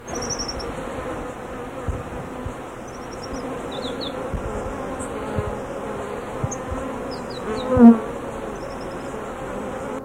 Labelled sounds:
Red-hooded Tanager (Piranga rubriceps)
- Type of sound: song
- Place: Sumaco Camp 2, Orellana Province, Ecuador
- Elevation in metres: 2500
- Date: 2003-11-16 07:30